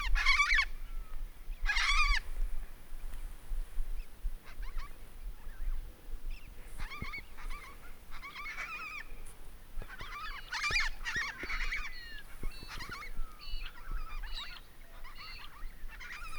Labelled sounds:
Major Mitchell's Cockatoo (Lophochroa leadbeateri)
- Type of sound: call
- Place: Leaghur Homestead, Balranald Shire Council, New South Wales, Australia
- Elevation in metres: 70
- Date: 2017-08-13 08:00
- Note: Group of 8 adult birds high in a dead tree between chenopod shrubland and adjacent dunes. Unmodified recording - Olympus LS-14